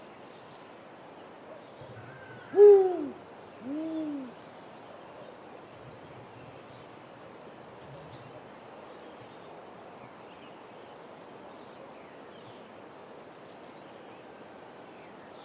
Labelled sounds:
Spotted Eagle-Owl (Bubo africanus)
- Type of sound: call
- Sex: male
- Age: adult
- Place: Makana Local Municipality (near Grahamstown), Western District, Eastern Cape, South Africa
- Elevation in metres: 600
- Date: 2020-05-24 06:30
- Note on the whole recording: Male eagle-owl seen and heard calling from a lamp post early in the morning before sunrise in a suburb